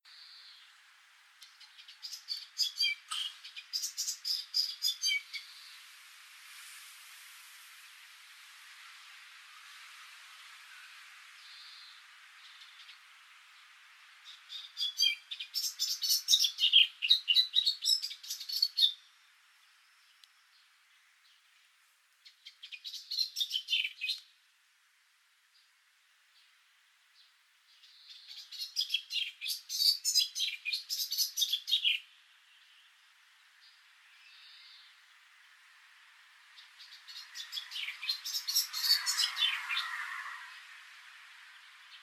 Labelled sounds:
Eastern Olivaceous Warbler (Iduna pallida)
- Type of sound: song
- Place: Chania, Crete, Crete, Greece
- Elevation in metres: 20
- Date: 2016-05-26 09:00